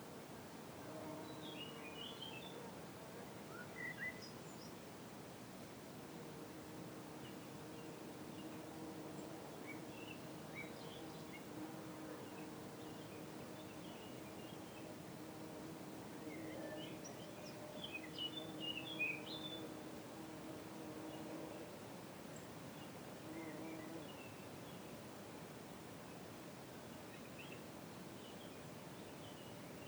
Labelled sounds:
Eurasian Blackcap (Sylvia atricapilla)
- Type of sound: song, subsong
- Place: Bobingen / Schwettinger -in Bayern, Germany
- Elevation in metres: 516
- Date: 2019-06-02 15:00